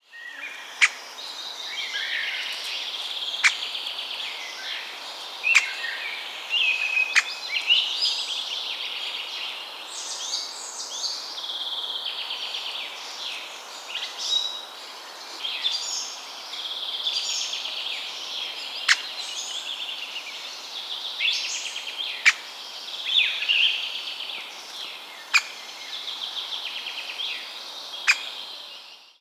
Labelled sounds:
Great Spotted Woodpecker (Dendrocopos major)
- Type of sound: call
- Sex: male
- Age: adult
- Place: Viikki-Vanhankaupunginlahti, Helsinki, Uusimaa, Finland
- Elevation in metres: 0
- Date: 2021-06-11 06:15